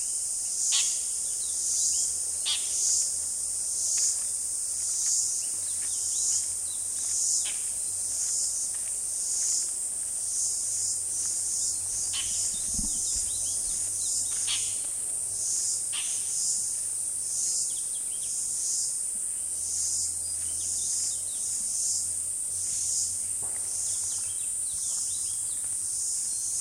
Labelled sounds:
Oriental Dollarbird (Eurystomus orientalis)
- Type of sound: call